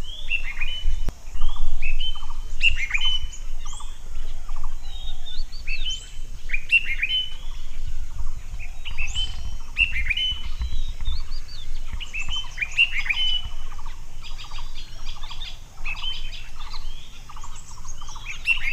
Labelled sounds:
Ashy Bulbul (Hemixos flavala)
- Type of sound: song